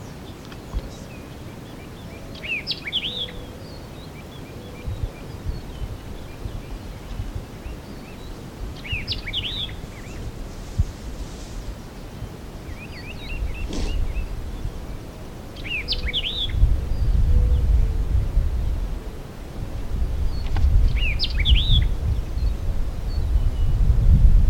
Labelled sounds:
White-eyed Vireo (Vireo griseus)
- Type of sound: song